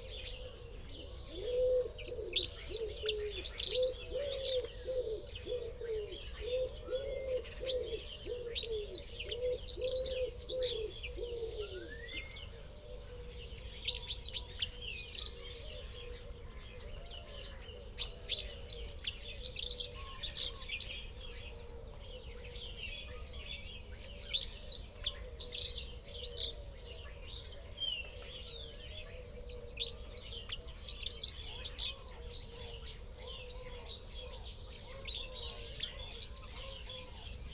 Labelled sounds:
Dunnock (Prunella modularis)
- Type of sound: song